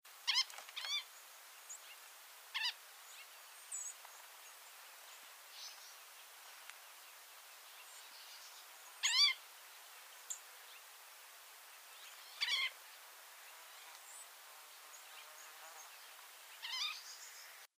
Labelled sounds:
Green-tailed Towhee (Pipilo chlorurus)
- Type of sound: call, calls (mew)
- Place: Round Valley, Chiricahua Mountains, Cochise Co., Arizona, United States
- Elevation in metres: 1300
- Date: 2008-09-29 07:26